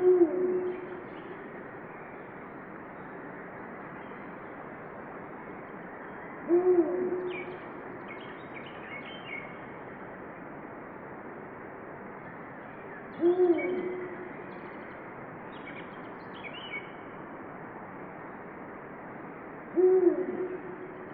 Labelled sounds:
Eurasian Eagle-Owl (Bubo bubo)
- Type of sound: song